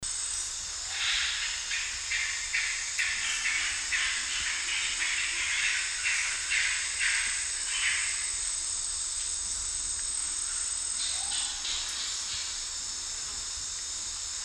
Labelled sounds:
Grey-winged Trumpeter (Psophia crepitans)
- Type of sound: call
- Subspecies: crepitans
- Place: Fredberg proper approach trail, Sipaliwini, Suriname
- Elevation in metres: 130
- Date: 2019-07-28 16:14
- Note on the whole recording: No direct line of sight, birds when recorded behind a hill